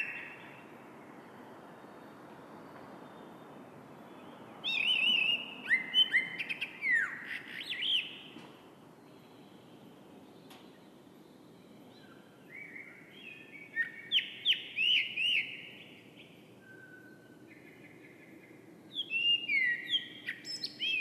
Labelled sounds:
Chinese Blackbird (Turdus mandarinus)